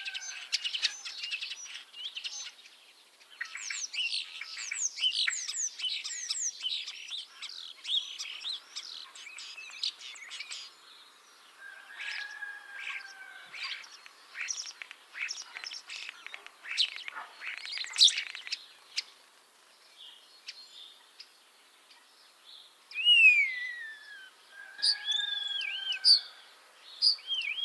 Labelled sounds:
Common Starling (Sturnus vulgaris)